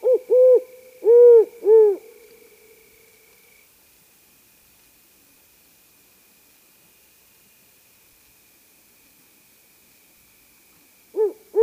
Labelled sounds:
Great Horned Owl (Bubo virginianus)